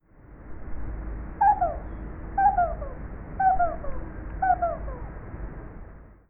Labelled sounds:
White-throated Tapaculo (Scelorchilus albicollis)
- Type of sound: song
- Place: PN La Campana, Chile
- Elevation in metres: 500
- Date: 2018-09-30 11:30